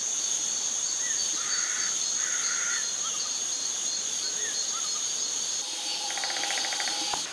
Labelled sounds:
Golden-green Woodpecker (Piculus chrysochloros)
- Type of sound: call, drumming, song
- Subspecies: laemostictus
- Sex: male
- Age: adult
- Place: Taquaral de Goiás, Taquaral de Goiás, Goiás, Brazil
- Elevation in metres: 750
- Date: 2023-08-17 11:02
- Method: in the hand